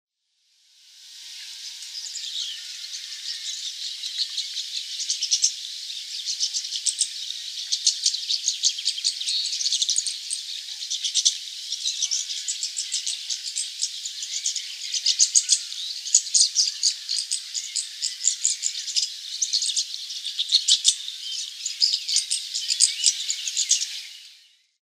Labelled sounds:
Rosy Starling (Pastor roseus)
- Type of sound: Song
- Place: Crailoo, Hilversum, Netherlands
- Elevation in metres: 12
- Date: 2012-05-27 13:14
- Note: Rarity in the Netherlands